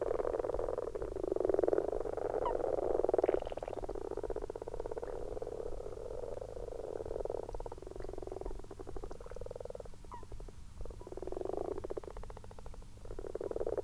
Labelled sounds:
Common Frog (Rana temporaria)
- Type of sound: advertisement call